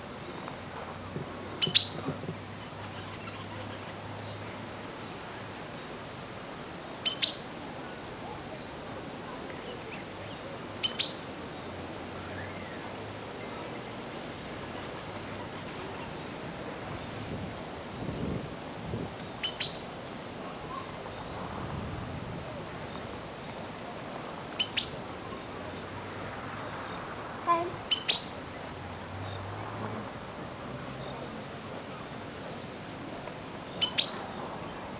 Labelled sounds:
Yellow-spotted Bush Sparrow (Gymnoris pyrgita)
- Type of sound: call
- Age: adult
- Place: Acacia Camp, Ololaimutiek Village, Kenya
- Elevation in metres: 1900
- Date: 2023-06-09 15:00